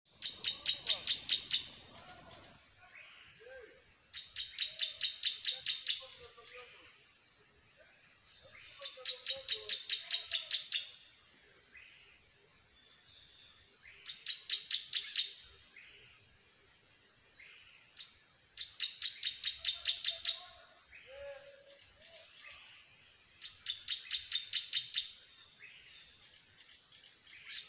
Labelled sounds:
Grey-backed Camaroptera (Camaroptera brevicaudata)
- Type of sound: call
- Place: Mandegee farm, oloitoktok, Kenya
- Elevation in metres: 1500
- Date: 2021-01-10 9:26
- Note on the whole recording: several other camaropteras heard calling from the nearby bushes